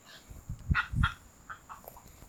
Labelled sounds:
Yellow-crowned Night Heron (Nyctanassa violacea)
- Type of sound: call
- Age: juvenile
- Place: Aldea de Miami, Tela., Honduras
- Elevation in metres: 10
- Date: 2020-01-26 14:30
- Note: Grabado con TASCAM DR 05